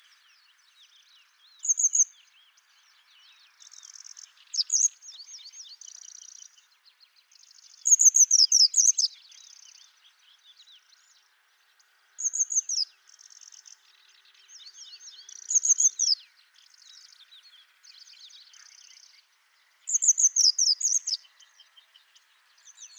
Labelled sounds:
Eastern Yellow Wagtail (Motacilla tschutschensis)
- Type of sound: flight call
- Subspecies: macronyx
- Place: Zhang Ye National Wetland Park, Gansu, China
- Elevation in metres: 1500
- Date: 2007-07-05 08:00
- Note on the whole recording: Flushed bird. Norm, HP filt 24dB at 1500Hz